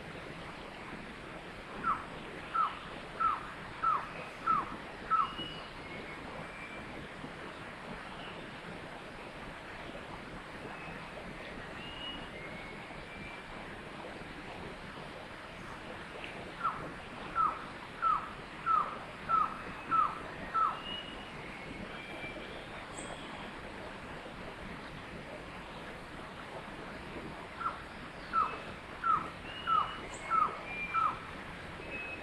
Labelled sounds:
Red-naped Trogon (Harpactes kasumba)